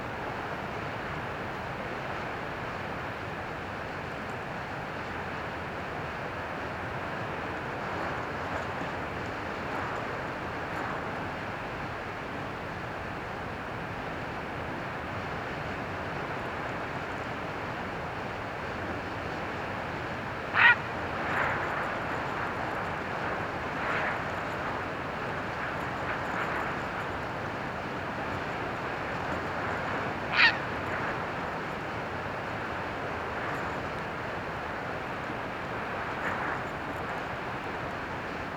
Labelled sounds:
Grey Heron (Ardea cinerea)
- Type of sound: nocturnal flight call